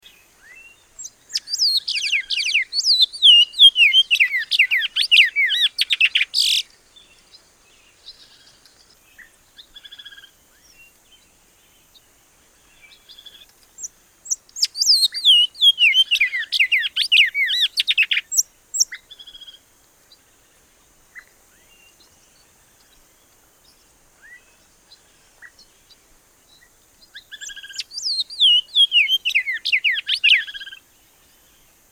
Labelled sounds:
Black-billed Seed Finch (Sporophila atrirostris)
- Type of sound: call, song
- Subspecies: atrirostris
- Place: Paquisha-Guayzimi Road, 5km south of Paquisha, Zamora-Chinchipe, Ecuador
- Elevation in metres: 850
- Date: 2013-01-26 16:00
- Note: song in response to playback from a male bird in a wet grassy pasture with some shrubs and a few taller trees. In this cut the bird was singing from the top of a tall shrub near the edge of the pasture